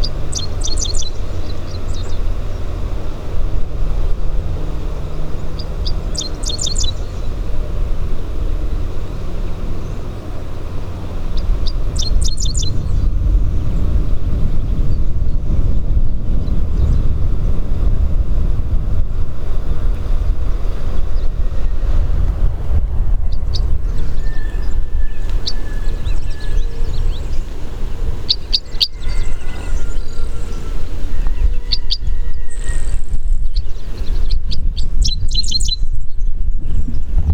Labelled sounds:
Dickcissel (Spiza americana)
- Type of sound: song